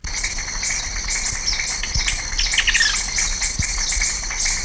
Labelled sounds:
Ruddy Tody-Flycatcher (Poecilotriccus russatus)
- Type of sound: song
- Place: Upper escalera, Bolivar, Venezuela
- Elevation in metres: 1000
- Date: 1994-10-22 05:40
- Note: ID certainty 100%. (Archiv. tape 13 side B track 27 seq. B)